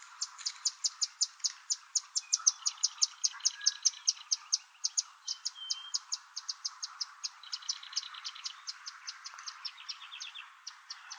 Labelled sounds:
Verdin (Auriparus flaviceps)
- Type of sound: alarm call
- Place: Yuma East Wetlands, Yuma, Arizona, United States
- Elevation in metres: 40
- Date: 2020-04-03 17:00